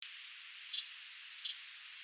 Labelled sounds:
Ruby-crowned Kinglet (Corthylio calendula)
- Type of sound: call
- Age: adult
- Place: Columbia Childrens Arboretum, Portland, Multnomah County, Oregon, United States
- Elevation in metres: 0
- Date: 2019-01-23 12:52